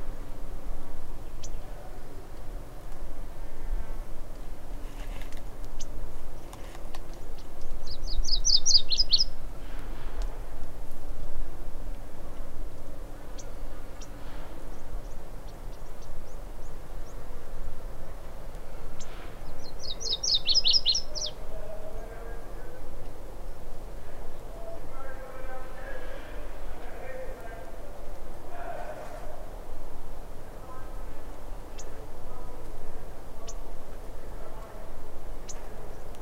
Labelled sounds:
Virginia's Warbler (Leiothlypis virginiae)
- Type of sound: song